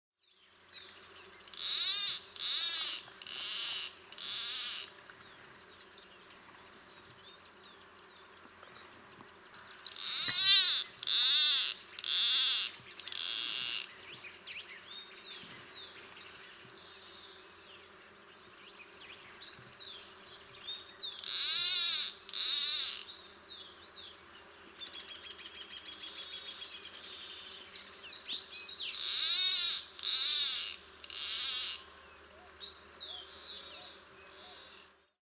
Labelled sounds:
White-tipped Plantcutter (Phytotoma rutila)
- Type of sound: call
- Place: North of Cafayate, Salta, Argentina
- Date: 2013-10-14 10:00